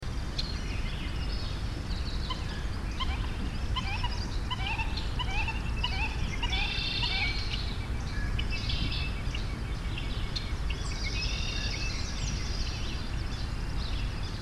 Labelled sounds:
American Coot (Fulica americana)
- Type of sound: call
- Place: Wood Buffalo (near Fort McMurray), Division No. 16, Alberta, Canada
- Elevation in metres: 260
- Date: 2013-06-10 06:30